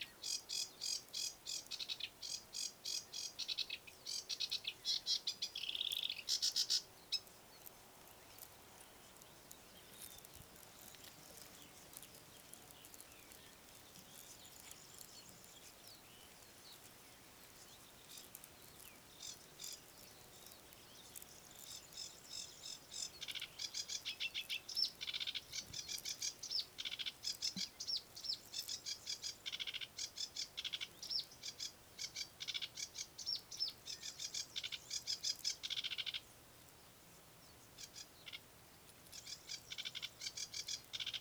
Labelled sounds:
Sedge Warbler (Acrocephalus schoenobaenus)